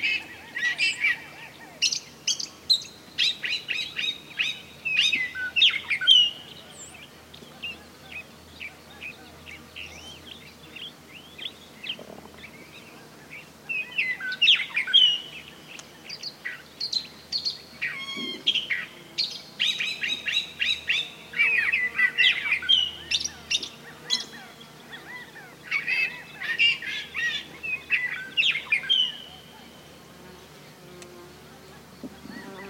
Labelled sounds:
California Thrasher (Toxostoma redivivum)
- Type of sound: song